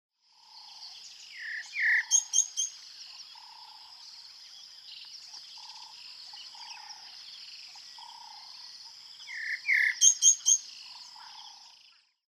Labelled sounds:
Bare-eyed Thrush (Turdus tephronotus)
- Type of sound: song
- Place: Kilimanjaro Golf and Wildlife Estate, Usa River, Arusha, Tanzania
- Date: 2019-11-10 06:00